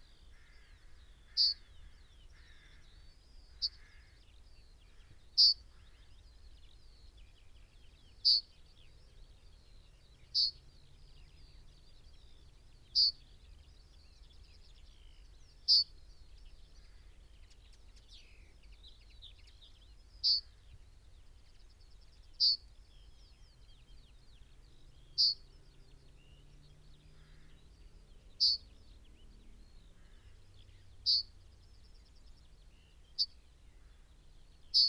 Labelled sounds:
Yellowhammer (Emberiza citrinella)
- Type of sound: call